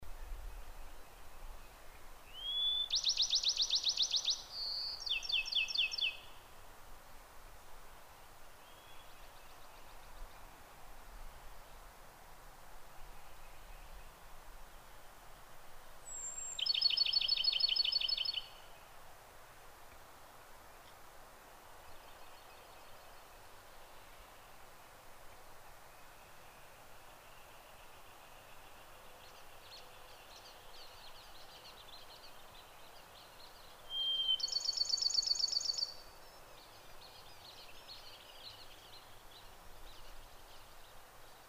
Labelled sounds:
Bachman's Sparrow (Peucaea aestivalis)
- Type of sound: song
- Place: White Oak (near Newport), Carteret County, North Carolina, United States
- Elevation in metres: 10
- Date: 2021-04-05 06:55